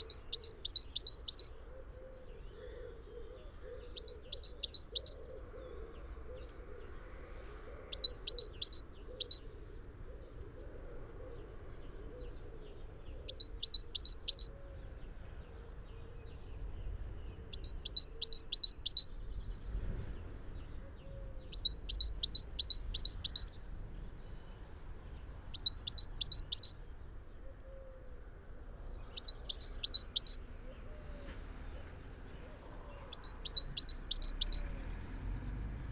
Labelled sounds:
Great Tit (Parus major)
- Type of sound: call